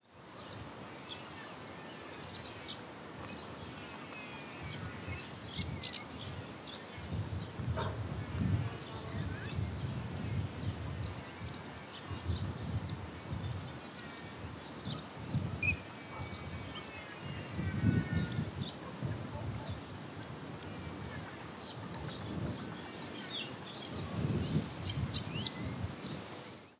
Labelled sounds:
Zitting Cisticola (Cisticola juncidis)
- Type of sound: song
- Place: Luz de Tavira, Tavira, Faro, Portugal
- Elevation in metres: 0
- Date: 2022-03-10 11:33